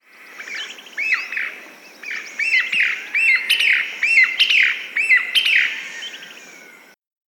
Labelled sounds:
Black Nunbird (Monasa atra)
- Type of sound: song
- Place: BDFFP, Amazonas state, Brazil
- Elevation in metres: 110